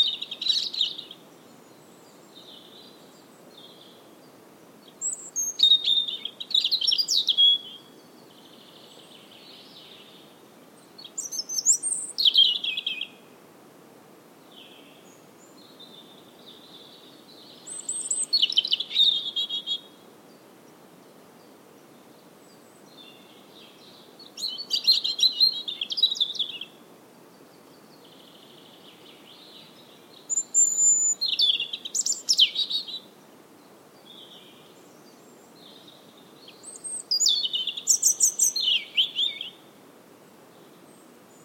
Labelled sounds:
European Robin (Erithacus rubecula)
- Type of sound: song